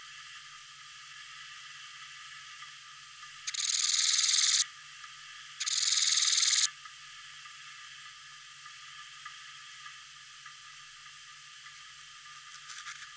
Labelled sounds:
Gavrogo Bush-cricket (Rhacocleis crypta)